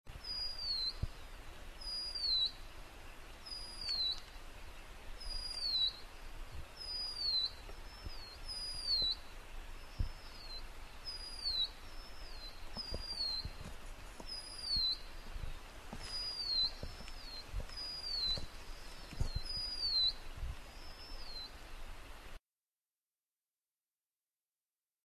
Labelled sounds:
Band-winged Nightjar (Systellura longirostris)
- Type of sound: song
- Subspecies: ruficervix
- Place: Yanacocha reserve, Pichincha, Ecuador
- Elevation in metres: 3400
- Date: 2007-06-27 5:45